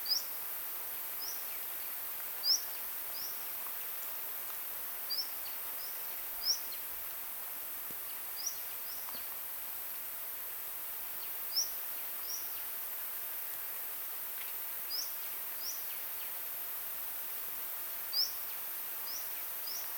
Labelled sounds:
Nimba Flycatcher (Melaenornis annamarulae)